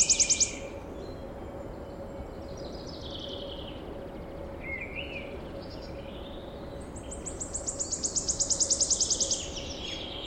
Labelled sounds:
Wood Warbler (Phylloscopus sibilatrix)
- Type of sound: song